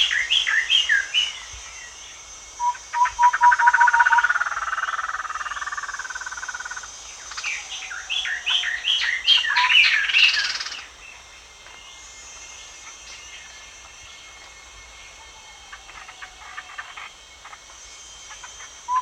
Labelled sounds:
Grey-hooded Babbler (Cyanoderma bicolor)
- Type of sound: song